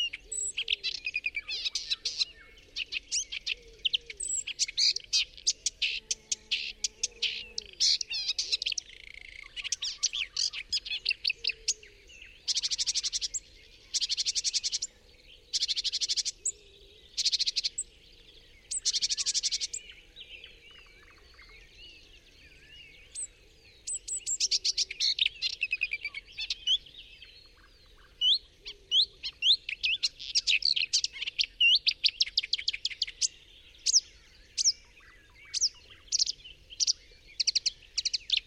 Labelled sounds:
Marsh Warbler (Acrocephalus palustris)
- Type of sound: song